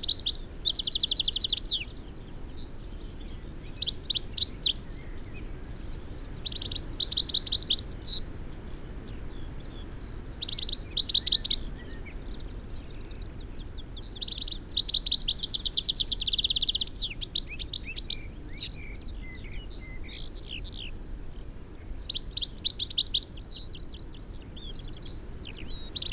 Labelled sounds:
European Goldfinch (Carduelis carduelis)